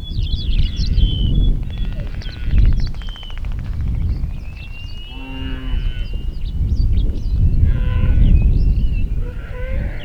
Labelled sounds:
Melodious Lark (Mirafra cheniana)